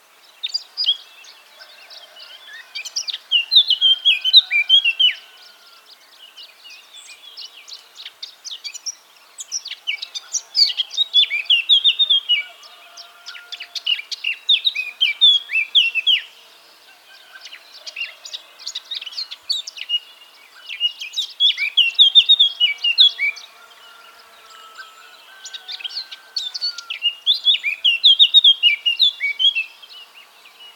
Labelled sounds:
Eurasian Blackcap (Sylvia atricapilla)
- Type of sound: song